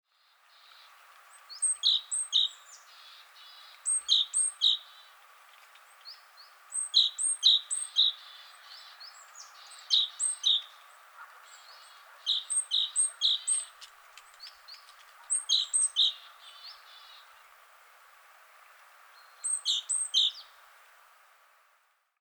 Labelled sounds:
Great Tit (Parus major)
- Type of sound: call
- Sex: male
- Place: Gmina Lipowiec Kościelny, Mława County, Masovian Voivodeship, Poland
- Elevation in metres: 160
- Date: 2014-02-21 10:30